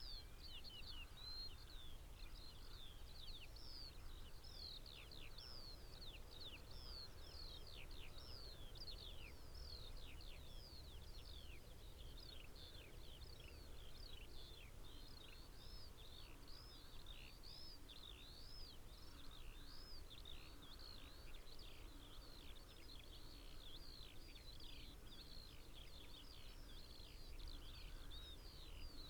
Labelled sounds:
Eurasian Skylark (Alauda arvensis)
- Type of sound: song